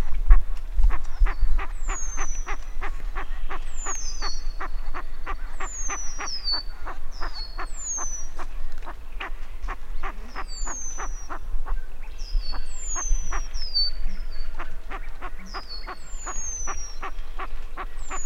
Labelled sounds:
Ring-necked Duck (Aythya collaris)
- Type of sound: call